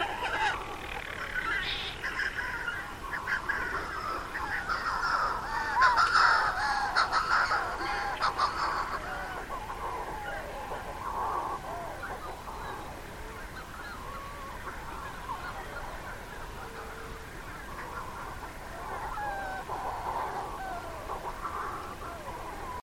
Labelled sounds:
Manx Shearwater (Puffinus puffinus)